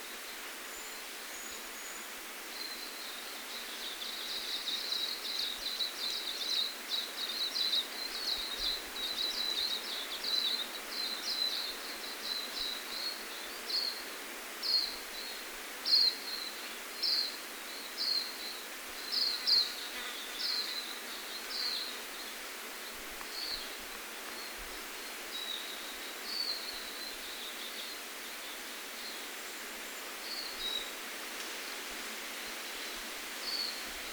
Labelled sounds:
Silvereye (Zosterops lateralis)
- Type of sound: call
- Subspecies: lateralis
- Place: Abel Tasman National Park, Tasman District, Tasman, New Zealand
- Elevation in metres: 0
- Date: 2014-01-02 18:00